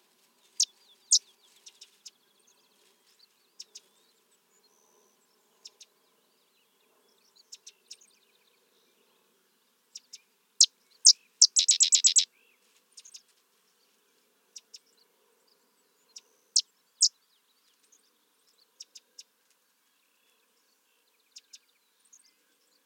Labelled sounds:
Sedge Wren (Cistothorus stellaris)